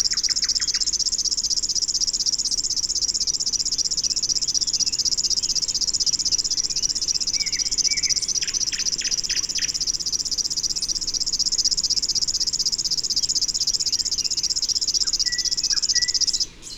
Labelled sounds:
River Warbler (Locustella fluviatilis)
- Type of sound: song